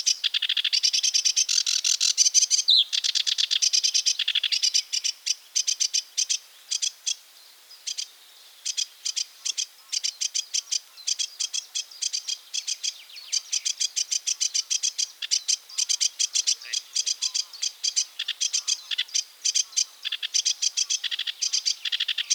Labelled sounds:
Sedge Warbler (Acrocephalus schoenobaenus)